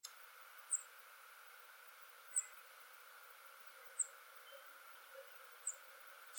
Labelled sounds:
Rock Bunting (Emberiza cia)
- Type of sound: call, flight call
- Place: El Prat de Llobregat (Barcelona), Catalunya, Spain
- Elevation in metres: 0
- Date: 2019-11-16 07:30